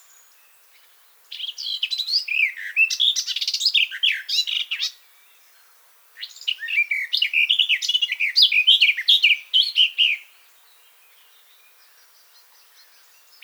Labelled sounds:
Garden Warbler (Sylvia borin)
- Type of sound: song